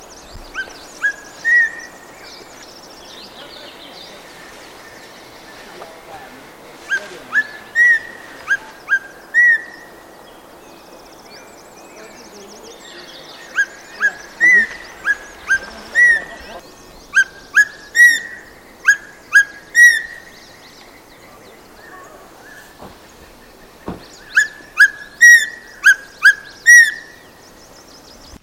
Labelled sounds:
Giant Laughingthrush (Ianthocincla maxima)
- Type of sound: song
- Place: Gaodianzi, Rilong, Sichuan, China
- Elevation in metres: 3500
- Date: 2015-06-07 09:30